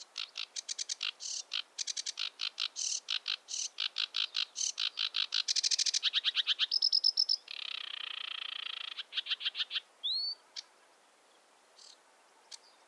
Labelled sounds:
Sedge Warbler (Acrocephalus schoenobaenus)
- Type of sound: song